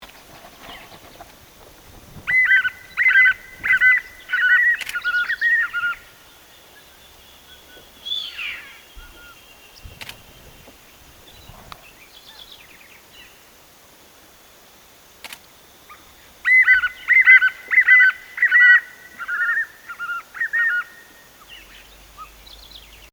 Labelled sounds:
White-eared Puffbird (Nystalus chacuru)
- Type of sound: song
- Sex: female, male
- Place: Sapucaia, Rio de Janeiro, Brazil
- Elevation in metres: 320
- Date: 2017-08-28 14:30
- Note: Pair about 50ft away in top of leafless tree on denuded hillside, soft contact type calls, possibly alarm type calls in response to playback. A few camera shutter clicks in the background. Habitat was sparsely vegetated grazing land. Same birds as XC388070